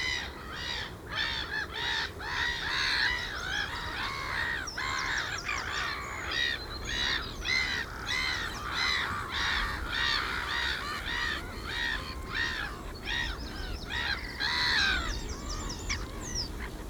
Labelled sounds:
Black-headed Gull (Chroicocephalus ridibundus)